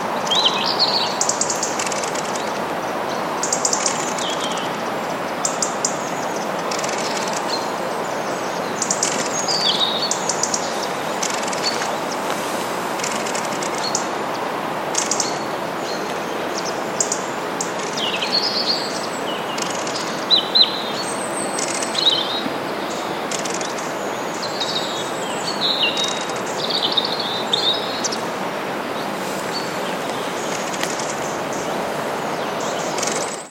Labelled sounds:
Mistle Thrush (Turdus viscivorus)
- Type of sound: call